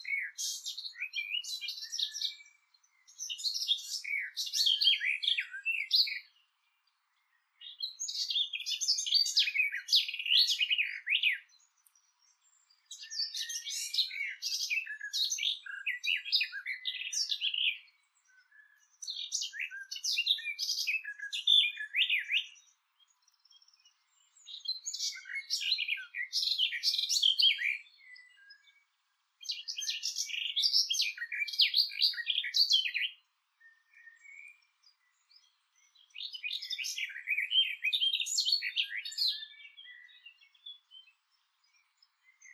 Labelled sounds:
Garden Warbler (Sylvia borin)
- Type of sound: song
- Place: Dahme-Spreewald (near Heidesee), Brandenburg, Germany
- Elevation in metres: 40
- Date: 2022-06-01 06:11